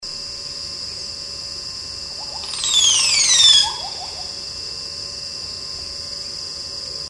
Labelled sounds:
Crested Oropendola (Psarocolius decumanus)
- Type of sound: song
- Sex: male
- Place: Estação Ecológica de Angatuba, São Paulo State, Brazil
- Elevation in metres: 600
- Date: 2001-04-01 11:00